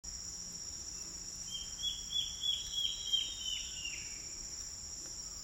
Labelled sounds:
Black-faced Antbird (Myrmoborus myotherinus)
- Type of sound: song
- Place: Centro de Investigación y Conservación de Río Los Amigos (CICRA), Peru
- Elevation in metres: 260
- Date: 2018-05-18 08:00